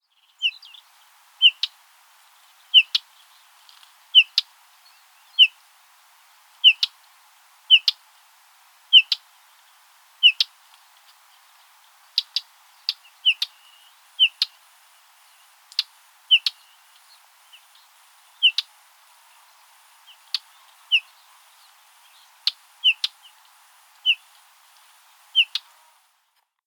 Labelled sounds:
Whinchat (Saxicola rubetra)
- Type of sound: alarm call
- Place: Fiel-Sued, Dithmarschen, Schleswig-Holstein, Germany
- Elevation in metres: 0
- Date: 2012-06-19